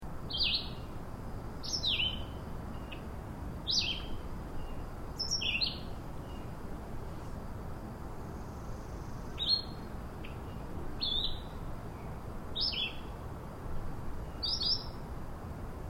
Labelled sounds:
Red-eyed Vireo (Vireo olivaceus)
- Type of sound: song
- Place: University of Connecticut-Storrs (near STORRS MANSFIELD), Tolland, Connecticut, United States
- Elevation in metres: 190
- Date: 2012-05-17 16:30
- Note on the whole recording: Bird singing from low branch of White Oak tree in cemetery, bright sunny day